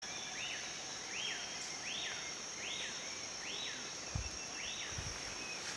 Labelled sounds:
Screaming Piha (Lipaugus vociferans)
- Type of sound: call
- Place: Mato Grosso; Rio Cristalino, near Cristalino Jungle Lodge, canopy tower, Brazil
- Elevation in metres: 240
- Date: 2015-02-21 06:30
- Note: Heard at sunrise on top of canopy tower (new tower) at Cristalino Lodge. There was no rain